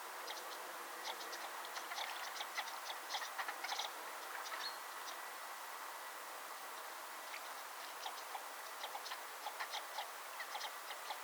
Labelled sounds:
Northern Shoveler (Spatula clypeata)
- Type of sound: song